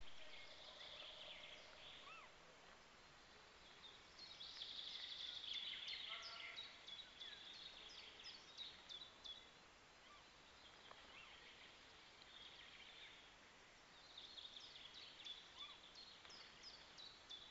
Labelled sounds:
Western Marsh Harrier (Circus aeruginosus)
- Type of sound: flight call, song
- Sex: male
- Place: Gornomariyskiy rayon, Mari El Republic, Russian Federation
- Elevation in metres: 80
- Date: 2013-04-27 10:00